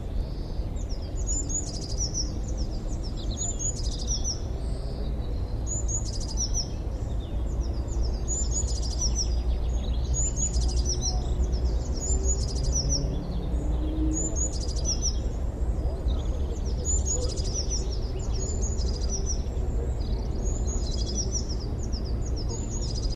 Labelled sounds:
Eurasian Blue Tit (Cyanistes caeruleus)
- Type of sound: call